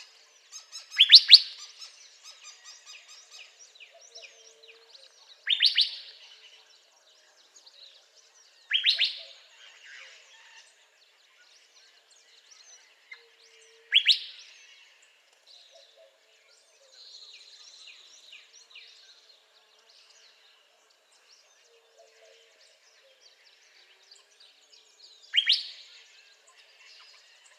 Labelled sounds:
Curve-billed Thrasher (Toxostoma curvirostre)